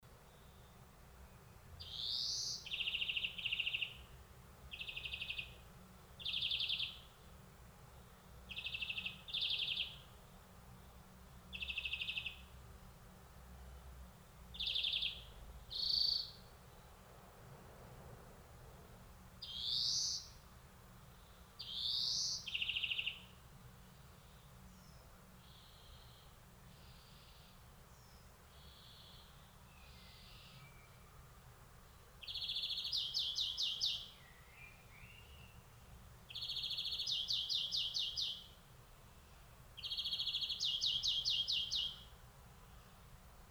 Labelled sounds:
European Greenfinch (Chloris chloris)
- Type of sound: song
- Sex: male
- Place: Córdoba, Córdoba, Andalucía, Spain
- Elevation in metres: 110
- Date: 2019-06-02
- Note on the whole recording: Cantando en la antena de mi azotea. Cerca de mi casa hay una gran zona ajardinada